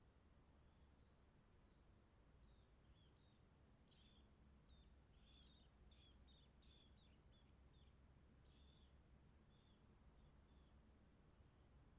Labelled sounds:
Dunlin (Calidris alpina)
- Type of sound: nocturnal flight call
- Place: Great Britain (Darley Dale), Derbyshire, England, United Kingdom
- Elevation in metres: 100
- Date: 2021-08-18 22:46